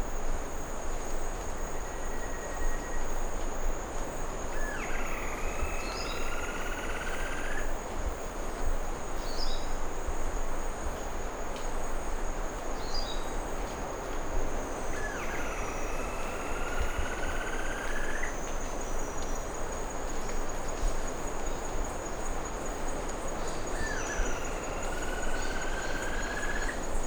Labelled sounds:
Kofiau Paradise Kingfisher (Tanysiptera ellioti)
- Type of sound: song